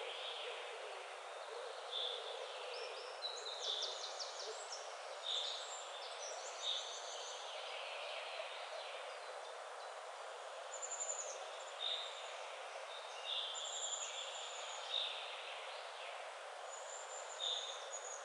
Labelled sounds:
Common Chaffinch (Fringilla coelebs)